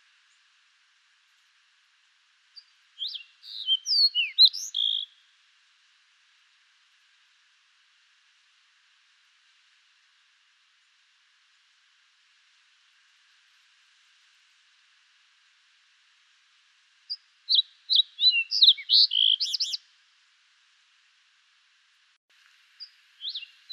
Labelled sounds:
Slate-colored Fox Sparrow (Passerella schistacea)